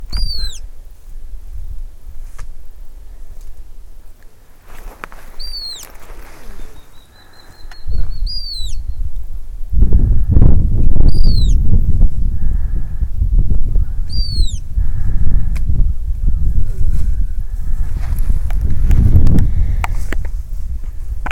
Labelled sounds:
Mouse-colored Thistletail (Asthenes griseomurina)
- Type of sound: song
- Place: Acanama, Loja, Ecuador
- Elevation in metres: 3300
- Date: 2016-04-15 08:00